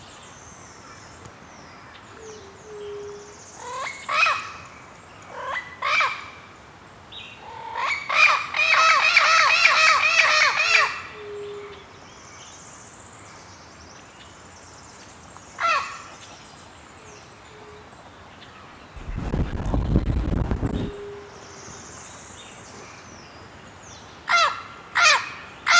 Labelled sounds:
Turquoise-fronted Amazon (Amazona aestiva)
- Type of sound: call